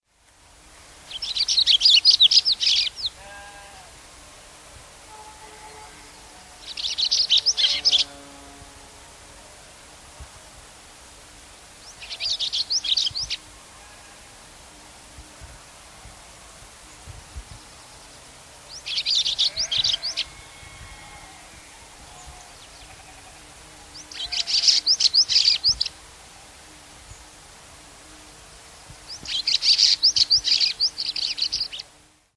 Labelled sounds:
Przevalski's Finch (Urocynchramus pylzowi)
- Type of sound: song
- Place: Xiangpishan, Hainan, Qinghai, China
- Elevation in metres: 3900
- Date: 2013-06-13 16:30